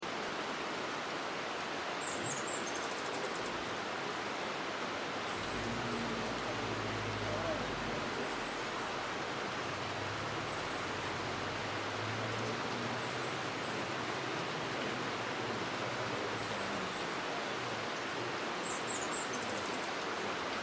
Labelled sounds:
Andean Emerald (Uranomitra franciae)
- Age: adult
- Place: Casa de vista alta. Mindo, Pichincha, Ecuador
- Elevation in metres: 1400
- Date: 2020-03-11 17:00